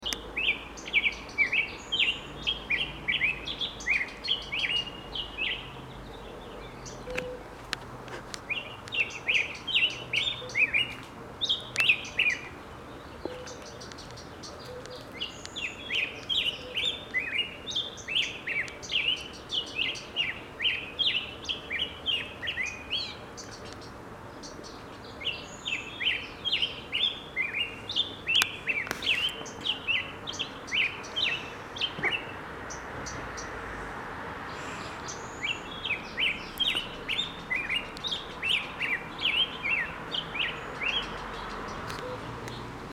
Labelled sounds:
Black-headed Grosbeak (Pheucticus melanocephalus)
- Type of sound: song
- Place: Holladay, Salt Lake County, Utah, United States
- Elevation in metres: 1400
- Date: 2017-05-14 18:00
- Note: Singing in my backyard. Hendrix jumping down from the ledge at 00:31